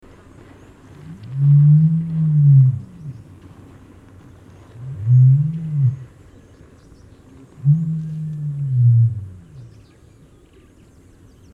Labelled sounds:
Somali Ostrich (Struthio molybdophanes)
- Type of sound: song
- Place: Aledeghe WIldlife Reserve, Ethiopia
- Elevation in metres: 800
- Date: 2015-11-09 09:30
- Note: 'song' from a male bird on open, extremely barren (in a prolonged drought) plains